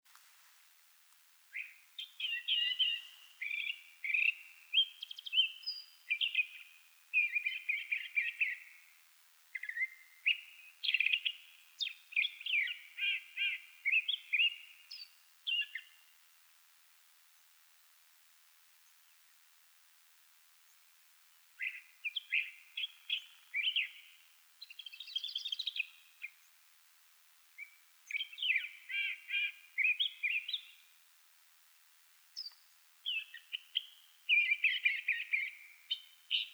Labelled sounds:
Crissal Thrasher (Toxostoma crissale)
- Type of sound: song
- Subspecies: crissale
- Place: San Bernardino National Wildlife Refuge, Cochise County, Arizona, United States
- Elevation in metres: 1100
- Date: 2010-03-05 07:14